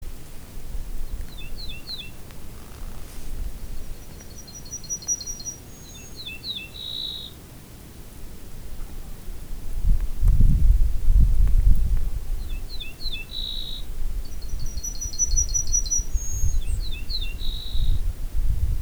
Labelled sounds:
Ortolan Bunting (Emberiza hortulana)
- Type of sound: call, song
- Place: Abzelilovskiy rayon, Respublika Bashkortostan, Russian Federation
- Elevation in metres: 400
- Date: 2016-05-06 07:30